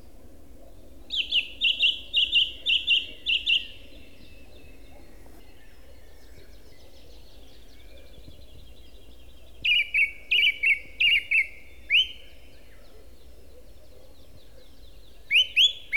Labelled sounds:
Song Thrush (Turdus philomelos)
- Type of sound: song